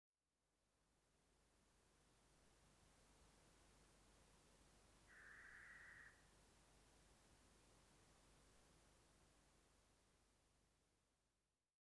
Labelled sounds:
Western Barn Owl (Tyto alba)
- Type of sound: nocturnal flight call
- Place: Rùm, Highland Council, Scotland, United Kingdom
- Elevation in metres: 10
- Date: 2022-09-25 02:22